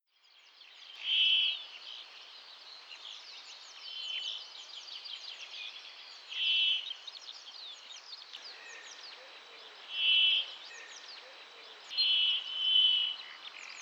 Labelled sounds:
Brambling (Fringilla montifringilla)
- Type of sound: call, song
- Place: Deelen, Ede, Gelderland, Netherlands
- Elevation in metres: 80
- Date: 2017-04-07 12:28